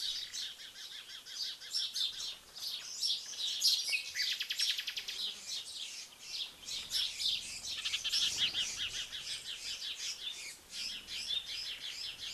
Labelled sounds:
House Sparrow (Passer domesticus)